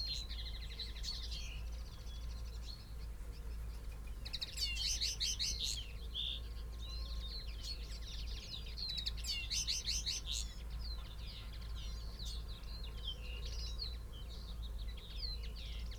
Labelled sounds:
Common Linnet (Linaria cannabina)
- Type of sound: song